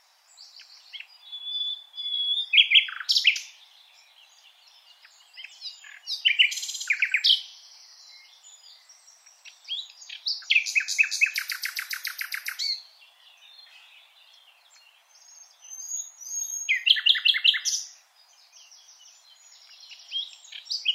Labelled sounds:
Common Nightingale (Luscinia megarhynchos)
- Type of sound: song